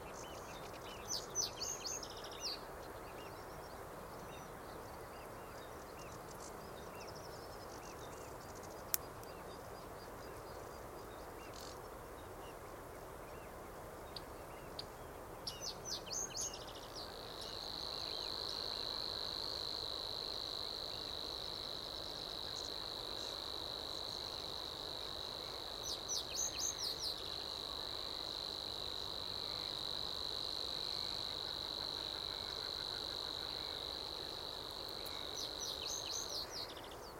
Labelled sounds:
Savi's Warbler (Locustella luscinioides)
- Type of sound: song